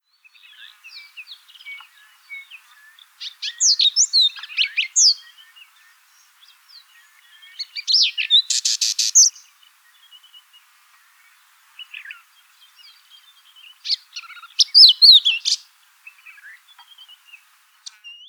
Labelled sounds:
Sabota Lark (Calendulauda sabota)
- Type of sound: song
- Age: adult
- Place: City of Matlosana, Southern DC, North West, South Africa
- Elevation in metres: 1500
- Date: 2019-11-18 07:30
- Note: Calling from top of thorn tree